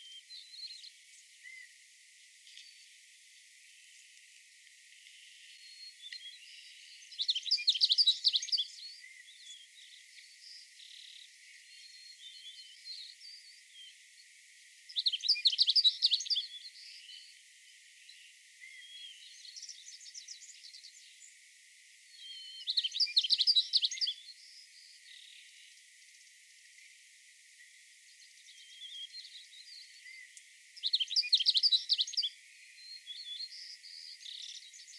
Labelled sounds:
Bell's Sparrow (Artemisiospiza belli)